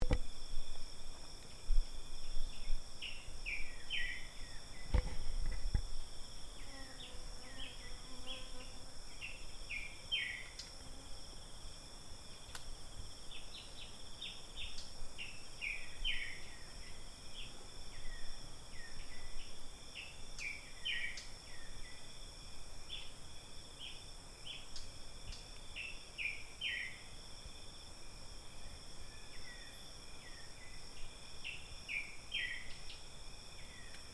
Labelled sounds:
Red-tailed Greenbul (Criniger calurus)
- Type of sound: call, song
- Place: Acampamento de Hormigas, Equatorial Guinea
- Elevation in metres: 800
- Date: 2016-01-24 09:00
- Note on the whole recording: Multiple birds calling in a mixed flock. Same birds as XC302971. eBird checklist